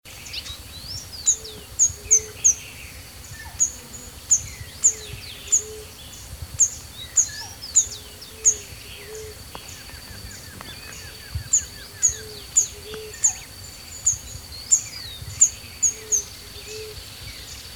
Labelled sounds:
White-bellied Hummingbird (Elliotomyia chionogaster)
- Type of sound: song
- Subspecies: hypoleuca
- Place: Salta: Quebrada de la Horqueta 1, Argentina
- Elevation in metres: 1021
- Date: 2017-11-18 07:10